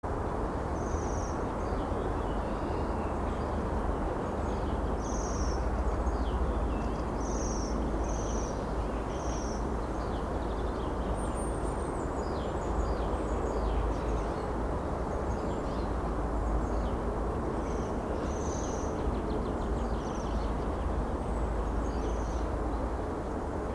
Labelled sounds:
Bohemian Waxwing (Bombycilla garrulus)
- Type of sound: call
- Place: Cheboksary, gorod Cheboksary, Республика Чувашская - Чувашия, Russian Federation
- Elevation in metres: 190
- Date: 2015-04-16 10:30